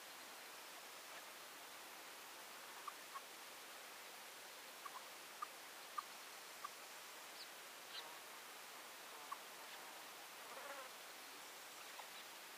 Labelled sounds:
Red-legged Partridge (Alectoris rufa)
- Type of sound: call